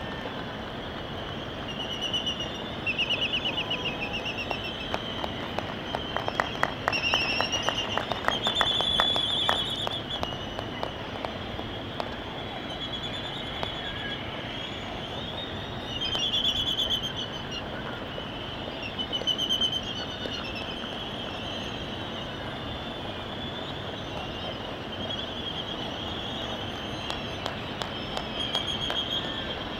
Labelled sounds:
Laysan Albatross (Phoebastria immutabilis)